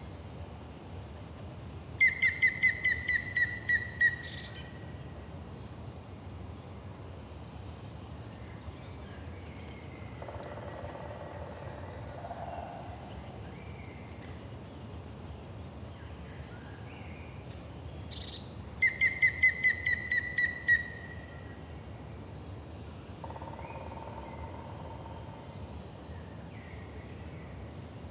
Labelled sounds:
Grey-headed Woodpecker (Picus canus)
- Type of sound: song